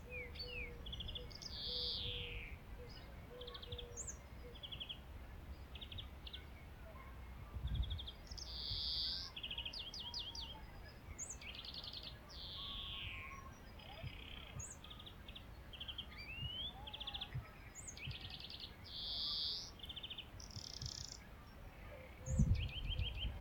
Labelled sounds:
European Greenfinch (Chloris chloris)
- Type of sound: song